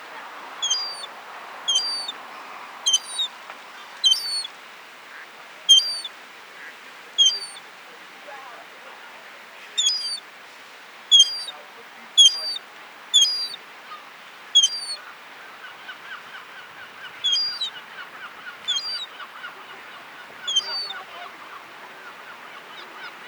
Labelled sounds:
Lesser Black-backed Gull (Larus fuscus)
- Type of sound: begging call
- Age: juvenile
- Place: Reykjavík, Capital Region, Iceland
- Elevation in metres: 40
- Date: 2018-08-17 07:30